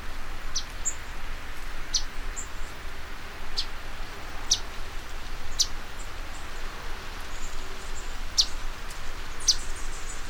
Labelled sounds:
American Yellow Warbler (Setophaga aestiva)
- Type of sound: call